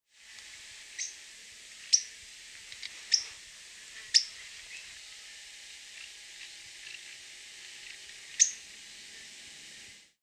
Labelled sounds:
Violet-throated Starfrontlet (Coeligena violifer)